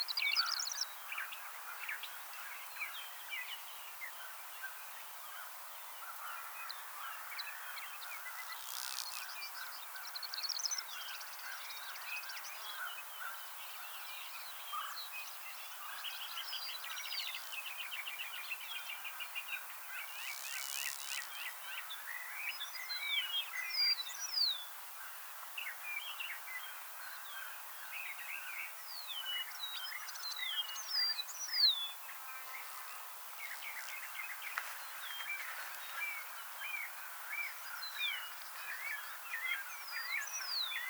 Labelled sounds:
Horned Lark (Eremophila alpestris)
- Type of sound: song
- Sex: male
- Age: adult
- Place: Mike Long's Woods Road, Page County, Virginia, United States
- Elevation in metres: 280
- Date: 2023-05-10 12:24